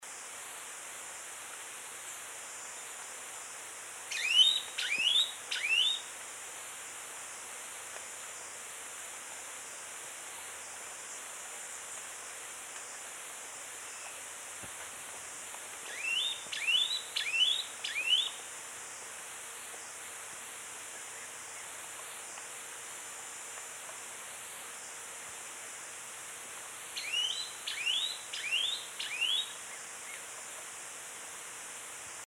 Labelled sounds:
Black-capped Foliage-gleaner (Philydor atricapillus)
- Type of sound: call
- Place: Rio Preto, Itanhaém, São Paulo, Brazil
- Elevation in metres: 15
- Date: 1996-07-20 10:20
- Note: DCB 114-1